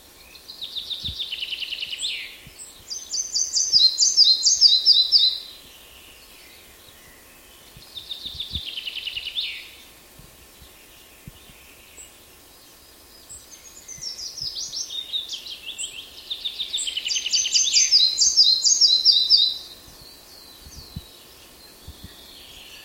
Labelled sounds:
Red-breasted Flycatcher (Ficedula parva)
- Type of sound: song